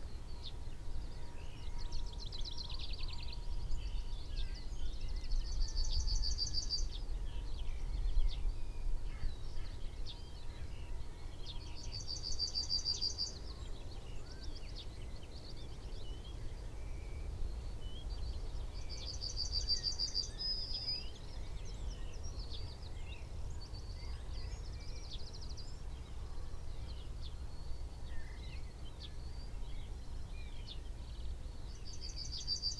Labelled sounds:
Common Chiffchaff (Phylloscopus collybita)